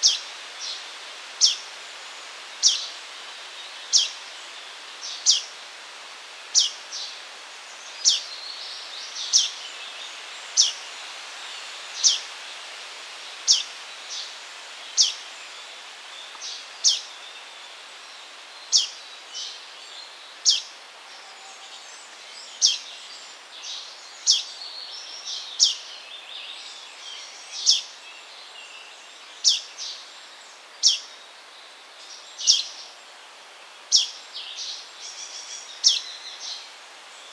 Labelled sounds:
Common Chaffinch (Fringilla coelebs)
- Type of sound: begging call